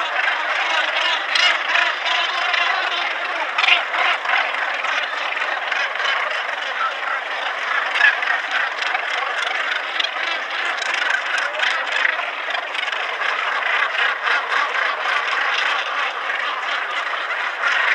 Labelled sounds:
Northern Gannet (Morus bassanus)
- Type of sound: call